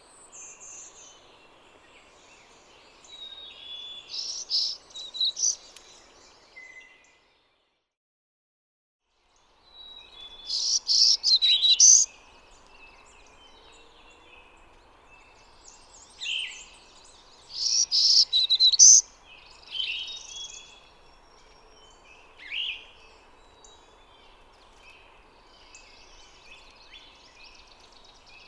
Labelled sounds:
Black-throated Green Warbler (Setophaga virens)